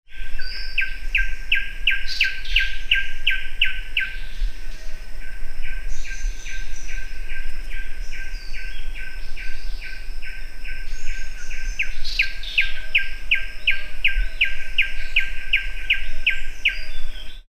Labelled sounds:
Pin-striped Tit-Babbler (Macronus gularis)
- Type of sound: song
- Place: Mile 57 B transect, Tenasserim, Myanmar
- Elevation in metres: 60
- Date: 2006-10-18 08:30